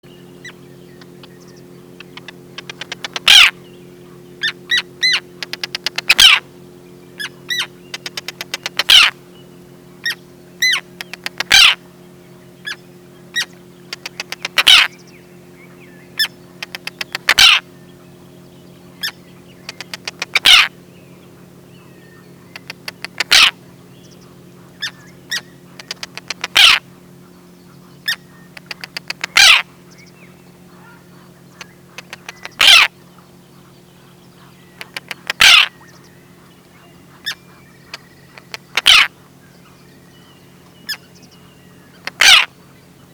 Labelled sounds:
Common Tern (Sterna hirundo)
- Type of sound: alarm call, flight call
- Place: Vorotynskiy rayon, Nizhegorodskaya oblast', Russian Federation
- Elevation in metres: 60
- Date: 2015-06-24 16:30